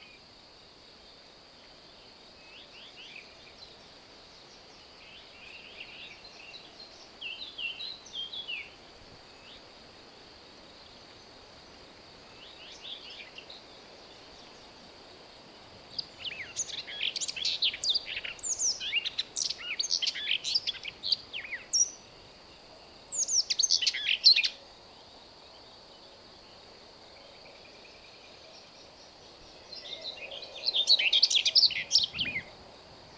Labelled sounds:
Common Whitethroat (Curruca communis)